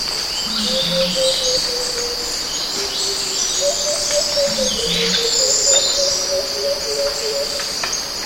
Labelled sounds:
Bay Coucal (Centropus celebensis)
- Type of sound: song
- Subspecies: celebensis
- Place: Gunung Ambang, Sulawesi, Indonesia
- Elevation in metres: 1300
- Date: 2013-09-24 08:00